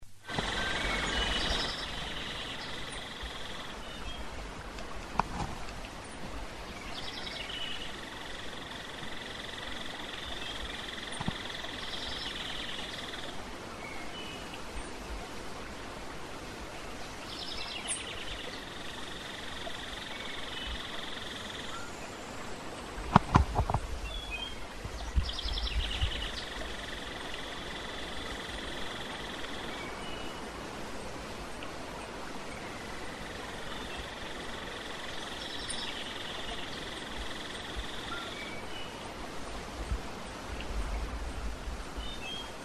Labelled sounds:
Trilling Tapaculo (Scytalopus parvirostris)
- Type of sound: song
- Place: Bolivia SerroDeSiberia (above Comarapa), Bolivia
- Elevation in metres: 2400
- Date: 2005-10-01 08:30